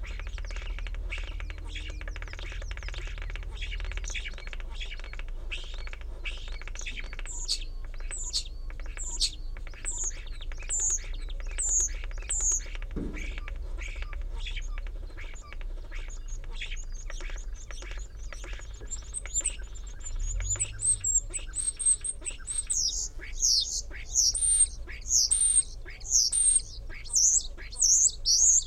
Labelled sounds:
Common Starling (Sturnus vulgaris)